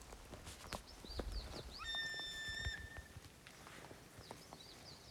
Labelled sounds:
Chinese Monal (Lophophorus lhuysii)
- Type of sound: song
- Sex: male
- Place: Balang Shan, Wolong, Sichuan, China
- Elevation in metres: 3600
- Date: 2022-06-16 6:09